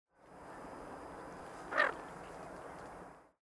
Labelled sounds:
Bufflehead (Bucephala albeola)
- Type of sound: call
- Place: Arcata Marsh, Humboldt County, California, United States
- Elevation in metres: 10
- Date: 2017-01-28 12:58
- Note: lone bird, female or immature